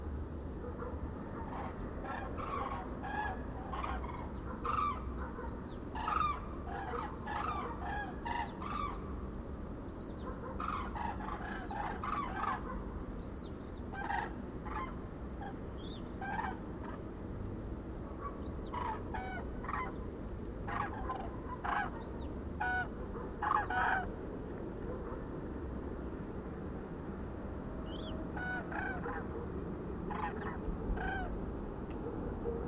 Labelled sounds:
Common Crane (Grus grus)
- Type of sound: nocturnal flight call
- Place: Saint-Junien, Haute-Vienne, Nouvelle-Aquitaine, France
- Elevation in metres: 220
- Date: 2021-11-09 05:27